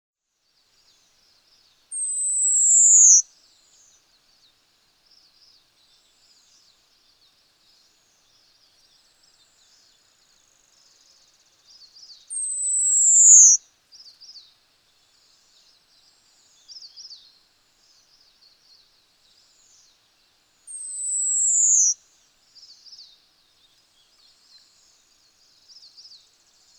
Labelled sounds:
Hume's Leaf Warbler (Phylloscopus humei)
- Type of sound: song
- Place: Lokat Bangus (Little Bangus Valley), Jammu and Kashmir, India
- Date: 2019-06-28 5:58